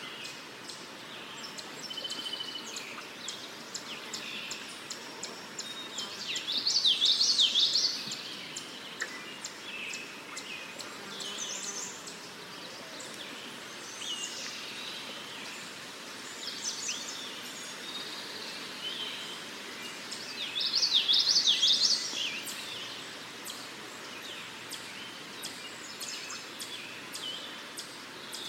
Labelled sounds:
Common Yellowthroat (Geothlypis trichas)